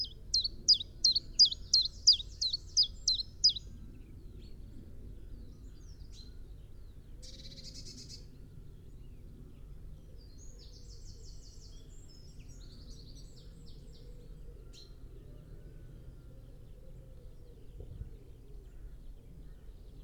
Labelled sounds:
Common Chiffchaff (Phylloscopus collybita)
- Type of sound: song
- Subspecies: collybita
- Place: Ryedale District (near West Lutton), North Yorkshire, England, United Kingdom
- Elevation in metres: 100
- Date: 2018-04-07 07:25